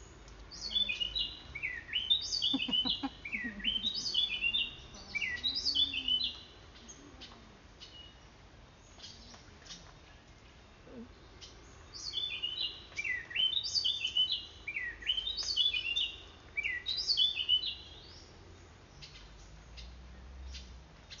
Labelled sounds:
White-breasted Wood Wren (Henicorhina leucosticta)
- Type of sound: call, song
- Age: adult
- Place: Arenal Observatory Lodge, San Ramón, Alajuela Province, Costa Rica
- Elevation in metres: 750
- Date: 2021-11-10 08:26
- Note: No modification other than trimming out human voices as much as possible